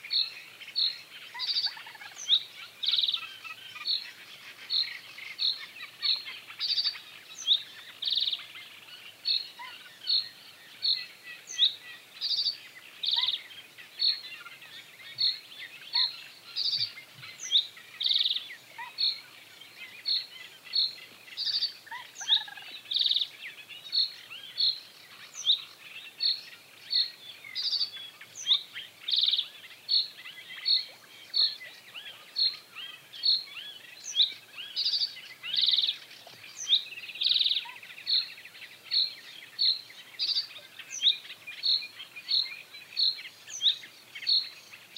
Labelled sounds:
Little Crake (Zapornia parva)
- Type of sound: female song